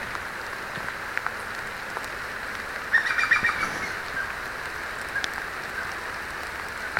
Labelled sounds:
Band-tailed Guan (Penelope argyrotis)
- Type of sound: alarm call
- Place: Pajarito, Boyacá, Colombia
- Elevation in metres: 1500
- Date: 2018-04-29 11:24